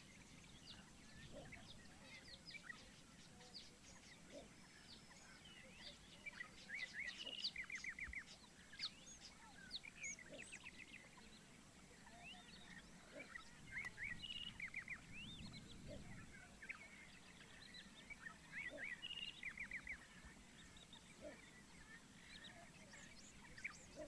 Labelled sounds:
Little Bittern (Ixobrychus minutus)
- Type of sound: call